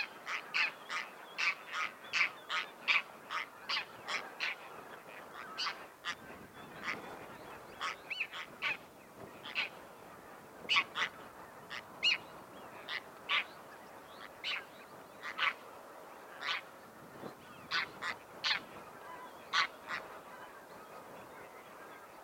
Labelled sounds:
Greylag Goose (Anser anser)
- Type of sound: call